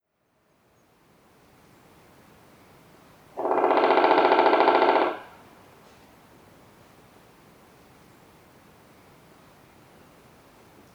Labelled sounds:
Eurasian Three-toed Woodpecker (Picoides tridactylus)
- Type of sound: drumming
- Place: Sandra, Põhja-Sakala Rural Municipality, Viljandi County, Estonia
- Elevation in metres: 30
- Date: 2022-03-31 09:00